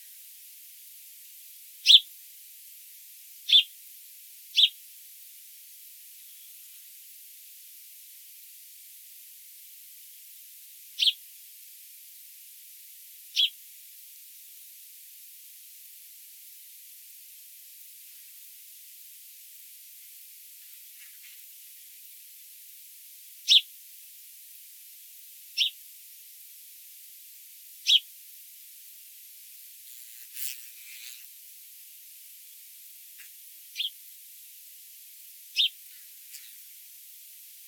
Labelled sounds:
House Sparrow (Passer domesticus)
- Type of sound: call